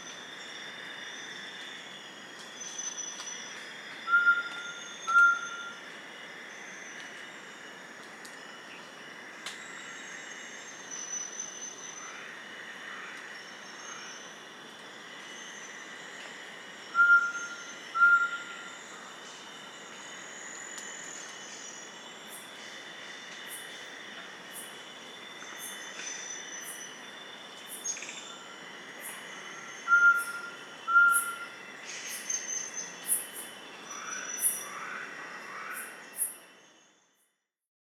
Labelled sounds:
Mountain Scops Owl (Otus spilocephalus)
- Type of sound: song